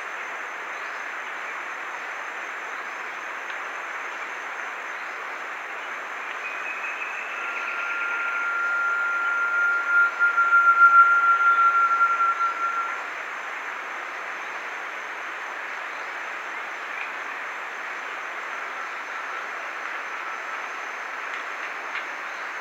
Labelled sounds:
Brazilian Tinamou (Crypturellus strigulosus)
- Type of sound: song